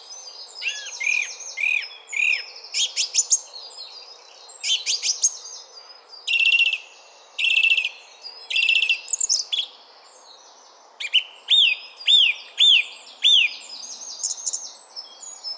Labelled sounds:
Song Thrush (Turdus philomelos)
- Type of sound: song
- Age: adult
- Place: Oldfield Park, Bath, Bath and North East Somerset, England, United Kingdom
- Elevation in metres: 40
- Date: 2019-03-25 05:45
- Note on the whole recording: Recorded using an Olympus LS-12 and Sennheiser ME66 on a tripod. High pass filter (500Hz, 24 dB) to remove aircraft noise